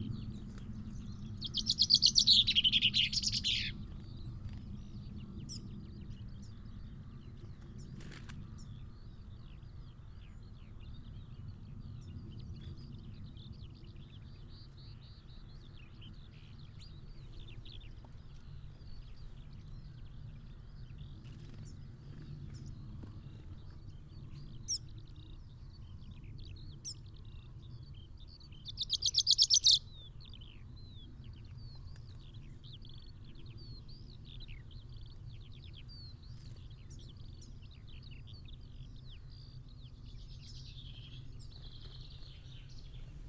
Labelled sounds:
Common Chaffinch (Fringilla coelebs)